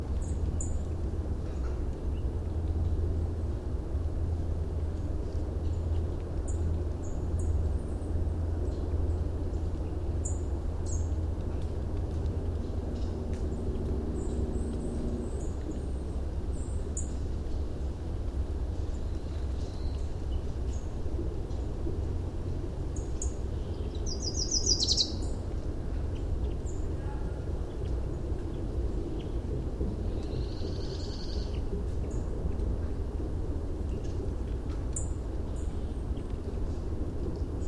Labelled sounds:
Slate-throated Whitestart (Myioborus miniatus)
- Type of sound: call, song
- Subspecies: miniatus
- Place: Mex DF entrance Desierto de los Leones, Mexico
- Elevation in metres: 2900
- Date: 2015-11-21 10:30